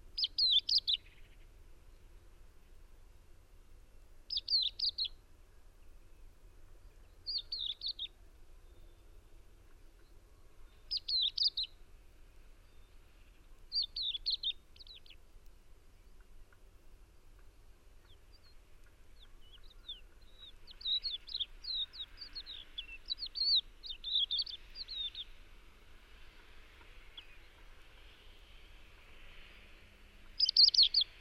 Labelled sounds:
Crested Lark (Galerida cristata)
- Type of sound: song